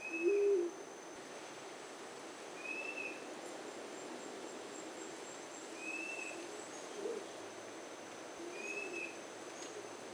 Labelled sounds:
Scaled Pigeon (Patagioenas speciosa)
- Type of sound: song